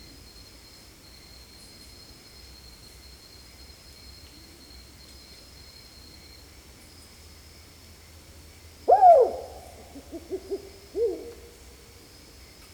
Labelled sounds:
Black-banded Owl (Strix huhula)